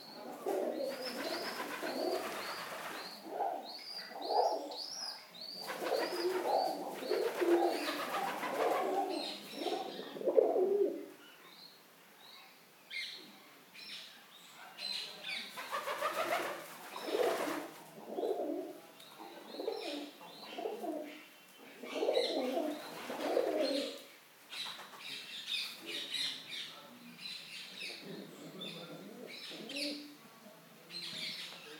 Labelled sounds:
Rock Dove (Columba livia)
- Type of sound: call